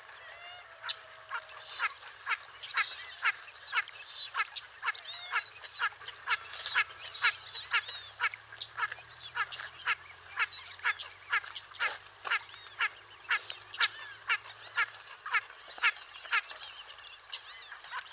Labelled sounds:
Blue-winged Teal (Spatula discors)
- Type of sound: alarm call
- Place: San Cristóbal, Minatitlán, Veracruz, Mexico
- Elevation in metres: 10
- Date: 2021-01-21 08:30